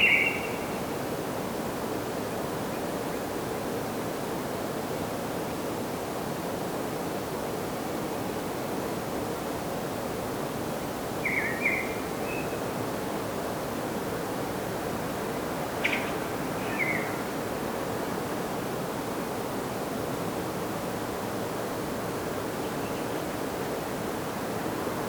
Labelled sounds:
Common Blackbird (Turdus merula)